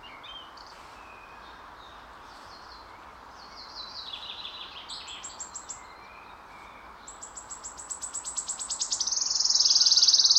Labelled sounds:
Wood Warbler (Phylloscopus sibilatrix)
- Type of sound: song